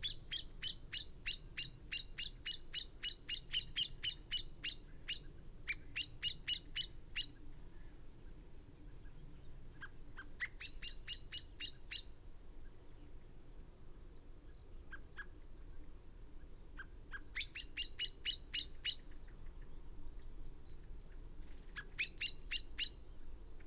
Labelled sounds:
Common Blackbird (Turdus merula)